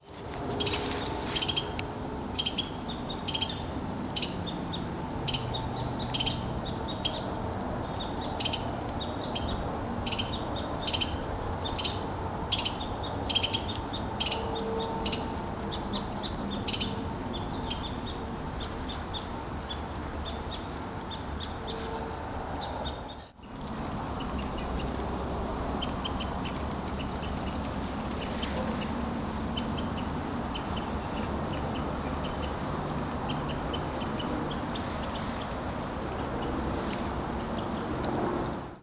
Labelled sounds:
Winter Wren (Troglodytes hiemalis)
- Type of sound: alarm call
- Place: Wilderness Park at Old Cheney Road, Lincoln, NE, United States
- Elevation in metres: 360
- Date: 2014-11-12 10:30
- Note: Carolina Wren exciting a probable Winter Wren. Visual ID consistent with winter wren, but not conclusive. The same bird was recorded yesterday and uploaded to XC202248 Unlike that recording some of the calls are doubled or tripled here. Sony PCM-M10 96/16 In Audacity high-pass filtered with settings 3kHz, 6dB